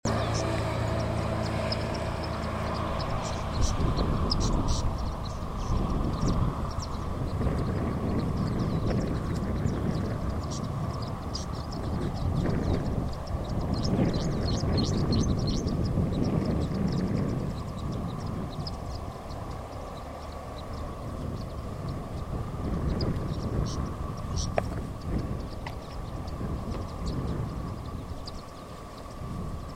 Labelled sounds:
Tawny-flanked Prinia (Prinia subflava)
- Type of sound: call
- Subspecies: subflava
- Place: Nasia Pond, West Mamprusi, Northern, Ghana
- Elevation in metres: 120
- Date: 2015-04-04 09:00
- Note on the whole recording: This is the buffy coloured savanna form that has a dry season plumage, much duller and less well marked than the southern birds; maybe some slight vocal differences too?